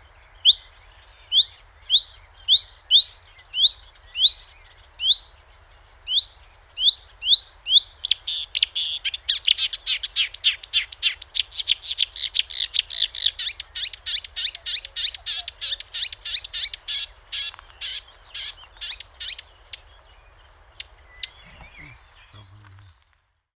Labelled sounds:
Marsh Warbler (Acrocephalus palustris)
- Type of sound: song